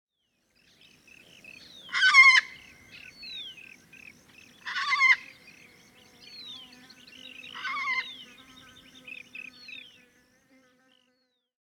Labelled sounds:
Major Mitchell's Cockatoo (Lophochroa leadbeateri)
- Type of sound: flight call
- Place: Paroo Darling National Park, New South Wales, Australia
- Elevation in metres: 120
- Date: 2021-10-02 17:30